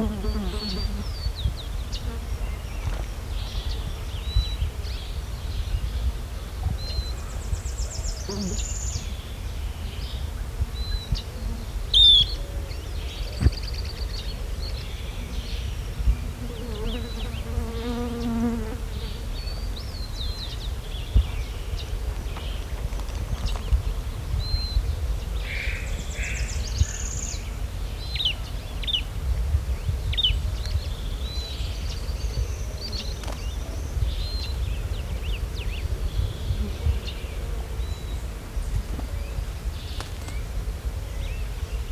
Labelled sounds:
Rufous Casiornis (Casiornis rufus)
- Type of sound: call